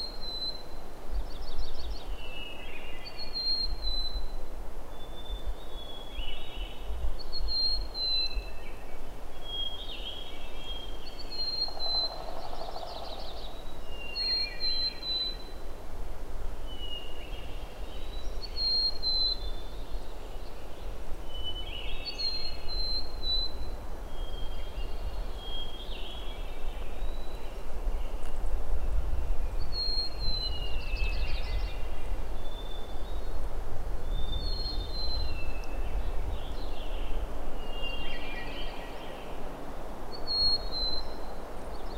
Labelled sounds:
Mountain Chickadee (Poecile gambeli)
- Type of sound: song